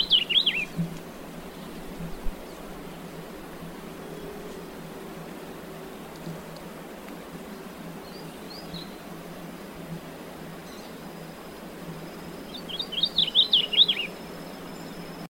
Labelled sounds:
Southern Yellowthroat (Geothlypis velata)
- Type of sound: song